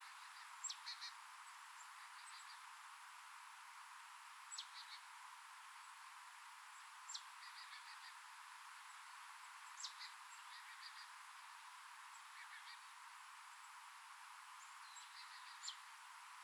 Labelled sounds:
Marsh Tit (Poecile palustris)
- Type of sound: call
- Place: Siebentischwald, Augsburg, Bavarian Swabia, Bavaria, Germany
- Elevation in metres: 500
- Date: 2015-01-24 08:00